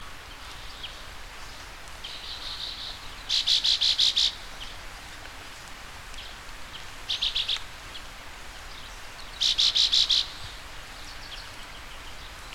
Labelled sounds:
Chestnut-bellied Euphonia (Euphonia pectoralis)
- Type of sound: call
- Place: Ubatuba - Pica Pau area, Sao Paulo, Brazil
- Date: 2004-07-25 07:15
- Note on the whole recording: ID certainty 100%. (Archiv. tape 323 side B track 41 seq. A)